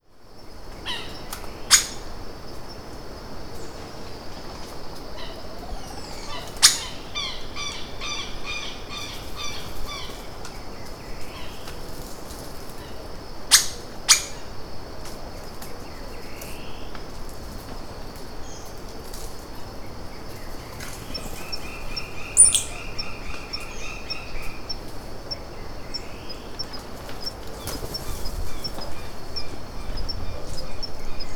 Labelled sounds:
Giant Cowbird (Molothrus oryzivorus)
- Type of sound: alarm call, call
- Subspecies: oryzivorus
- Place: Rincón Ombu Chico, Ituzaingó, Corrientes, Argentina
- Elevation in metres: 80
- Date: 2016-08-15 14:30
- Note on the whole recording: Selva ribereña o marginal del río Paraná, en estrato alto